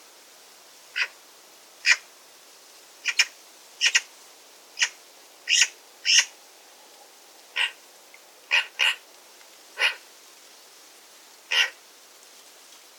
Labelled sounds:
Eurasian Magpie (Pica pica)
- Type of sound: call
- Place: Etang du Bagnes, Languedoc-Rousillon, France
- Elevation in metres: 0
- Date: 2021-10-05 11:00